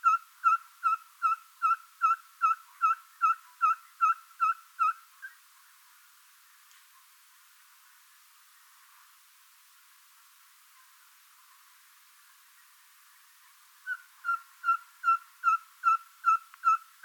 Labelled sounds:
Ferruginous Pygmy Owl (Glaucidium brasilianum)
- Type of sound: song